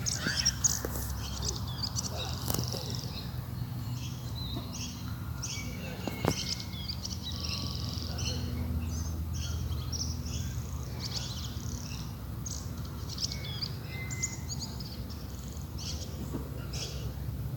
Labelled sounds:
Welcome Swallow (Hirundo neoxena)
- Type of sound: song
- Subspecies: neoxena
- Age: adult
- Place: Aspley, Brisbane City, Queensland, Australia
- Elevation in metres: 30
- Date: 2021-04-09 08:31